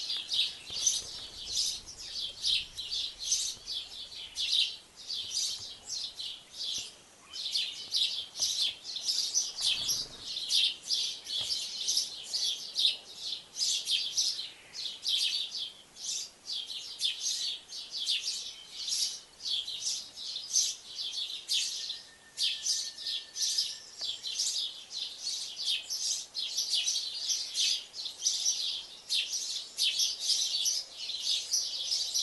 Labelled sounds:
House Sparrow (Passer domesticus)